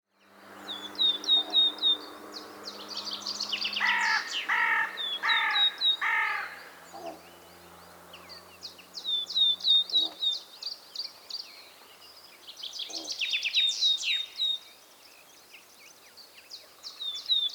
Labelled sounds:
Caspian Tit (Poecile hyrcanus)
- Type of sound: song
- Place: Didgah, Golestan Province, Iran
- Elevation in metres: 2200
- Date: 2022-04-27 07:45